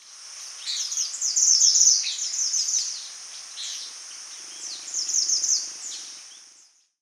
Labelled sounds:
Sunda Minivet (Pericrocotus miniatus)
- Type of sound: call
- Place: Gunung Halimun NP, West Java, Indonesia
- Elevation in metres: 1300
- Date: 2015-02-11 09:00